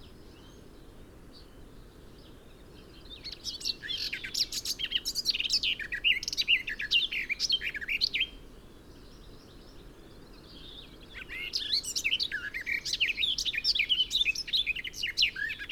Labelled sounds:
Garden Warbler (Sylvia borin)
- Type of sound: song